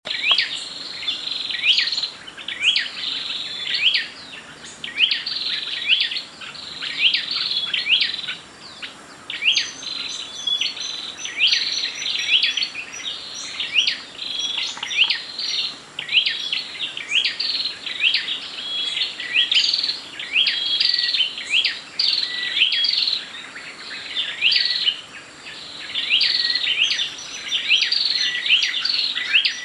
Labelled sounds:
Ashy Tailorbird (Orthotomus ruficeps)
- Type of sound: alarm call
- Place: KSNP; Kuala Selangor, Selangor, Malaysia
- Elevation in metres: 10
- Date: 2015-11-21 07:00